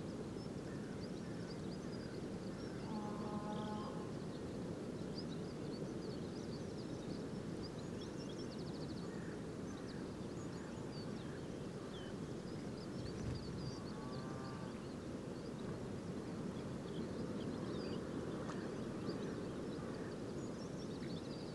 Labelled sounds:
Dunnock (Prunella modularis)
- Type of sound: song